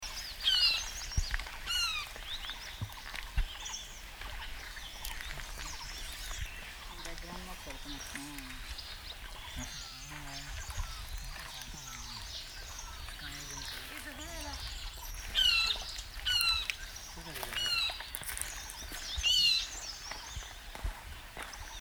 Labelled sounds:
Fulvous-breasted Woodpecker (Dendrocopos macei)
- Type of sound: call
- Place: Sattal, Nainital, Uttarakhand, India
- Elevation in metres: 1300
- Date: 2016-04-04 08:30